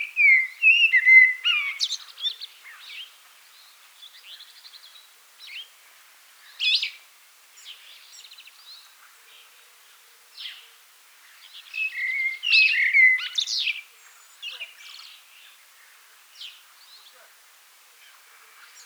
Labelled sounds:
Common Blackbird (Turdus merula)
- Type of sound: song